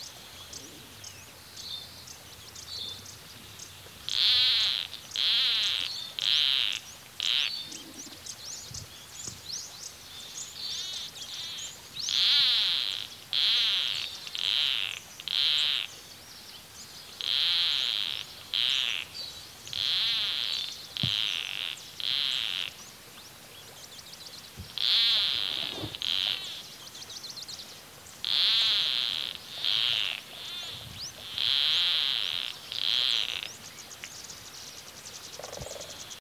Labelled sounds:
White-tipped Plantcutter (Phytotoma rutila)
- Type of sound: song